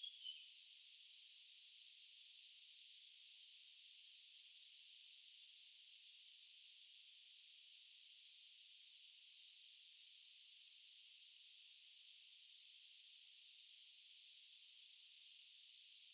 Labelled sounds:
European Robin (Erithacus rubecula)
- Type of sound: call